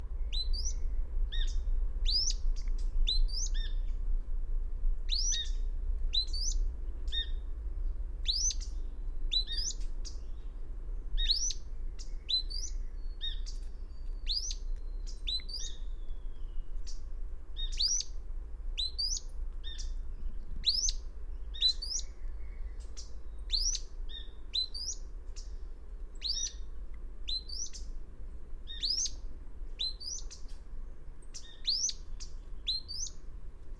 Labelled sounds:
Grey-bellied Spinetail (Synallaxis cinerascens)
- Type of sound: song
- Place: Itatiaia National Park (near Itatiaia), Itamonte, Minas Gerais, Brazil
- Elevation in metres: 2000
- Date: 2018-07-07 07:30